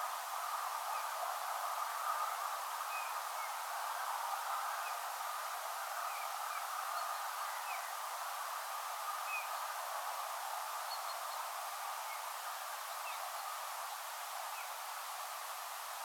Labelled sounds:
Eurasian Bullfinch (Pyrrhula pyrrhula)
- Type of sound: call